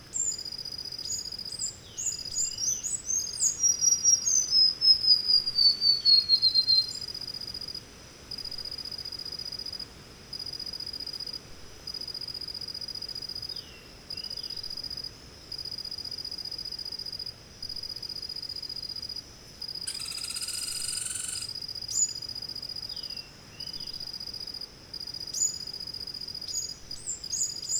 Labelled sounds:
White-rimmed Warbler (Myiothlypis leucoblephara)
- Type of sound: song
- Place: Canindeyu, Paraguay
- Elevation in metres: 320
- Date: 2014-11-17 17:00